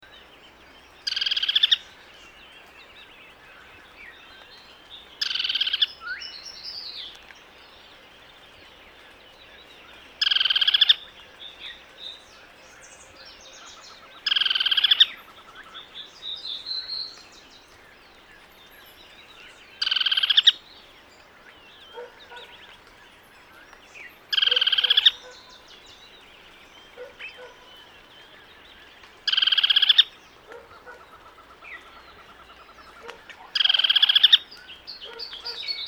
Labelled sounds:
Blackish-headed Spinetail (Synallaxis tithys)
- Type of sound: song
- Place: Jorupe reserve, east of Macará, Loja, Ecuador
- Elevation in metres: 700
- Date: 2013-01-24 07:30
- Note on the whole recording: natural vocalization; songs from a bird moving low through dense growth in tall dry forest